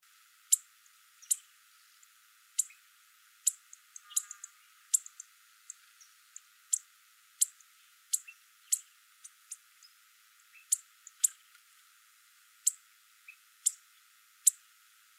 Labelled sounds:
Shrike-like Tanager (Neothraupis fasciata)
- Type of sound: call
- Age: adult
- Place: Patrocínio, Minas Gerais State, Brazil
- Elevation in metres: 950
- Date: 2022-06-17 08:00